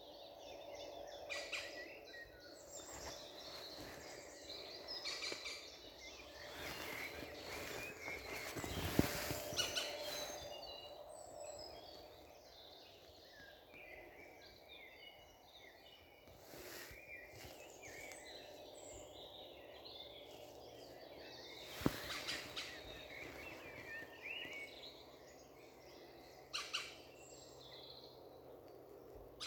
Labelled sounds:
European Green Woodpecker (Picus viridis)